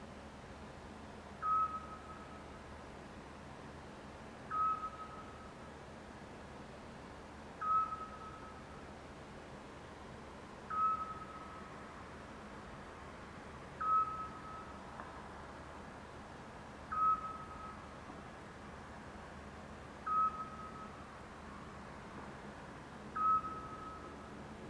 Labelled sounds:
Eurasian Scops Owl (Otus scops)
- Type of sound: song